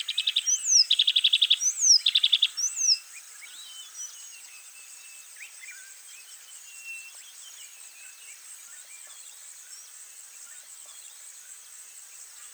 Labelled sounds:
Golden-breasted Bunting (Emberiza flaviventris)
- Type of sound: song